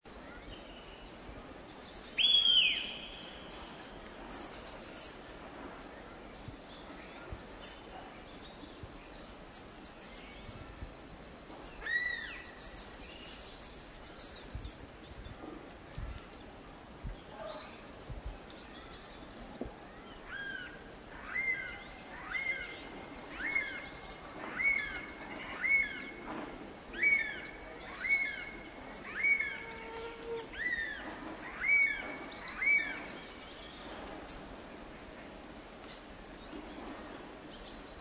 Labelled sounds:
Grey-lined Hawk (Buteo nitidus)
- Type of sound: call, song
- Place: Serra de Baturité, Ceará, Brazil
- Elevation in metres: 800
- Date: 2006-06-02 16:30
- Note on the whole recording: two perched birds